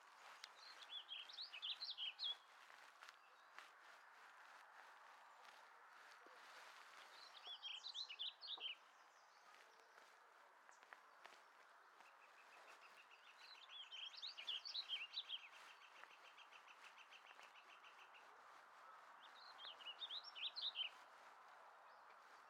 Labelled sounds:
Warbling Vireo (Vireo gilvus)
- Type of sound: song
- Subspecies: swainsoni
- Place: Fort Collins, Larimer County, Colorado, United States
- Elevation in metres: 1600
- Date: 2016-05-26 19:00
- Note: Singing from a willow tree at the edge of a Great Plains reservoir at the foot of the Rocky Mountains. Recording edited for clarity